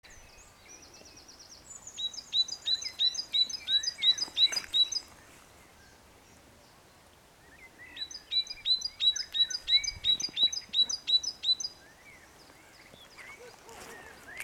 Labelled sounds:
Great Tit (Parus major)
- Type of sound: song
- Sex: male
- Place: Cəngəmiran, Lerik, Ardabil Province, Azerbaijan
- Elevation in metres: 1100
- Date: 2019-04-04 07:00